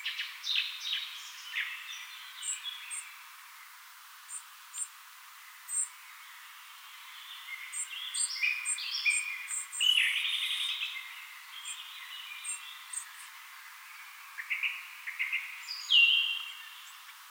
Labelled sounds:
Song Thrush (Turdus philomelos)